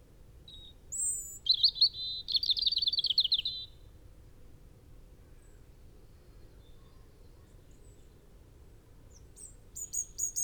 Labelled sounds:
European Robin (Erithacus rubecula)
- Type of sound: song